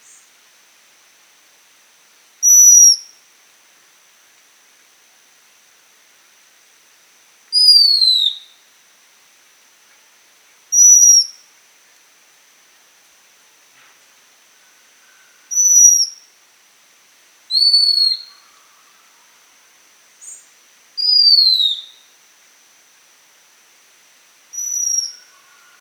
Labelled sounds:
Plumbeous-backed Thrush (Turdus reevei)
- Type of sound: song